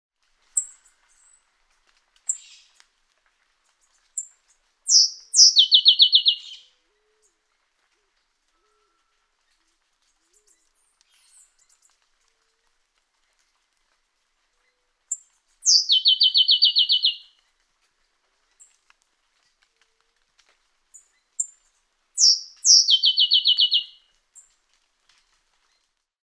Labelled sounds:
Green-backed Sparrow (Arremonops chloronotus)
- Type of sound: song and call
- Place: PN Tikal, Petén, Guatemala
- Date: 2024-02-19 07:00